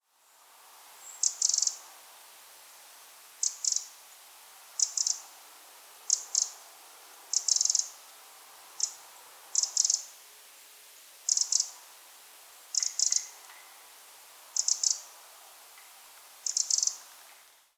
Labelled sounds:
Eurasian Wren (Troglodytes troglodytes)
- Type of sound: alarm call, call
- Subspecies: troglodytes
- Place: Paluküla, Kastre Rural Municipality, Tartu maakond, Estonia
- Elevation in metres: 110
- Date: 2020-08-11 07:00